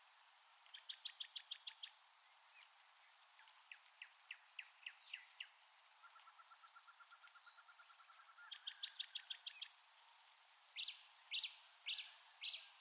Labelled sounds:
Tumbes Sparrow (Rhynchospiza stolzmanni)
- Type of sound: song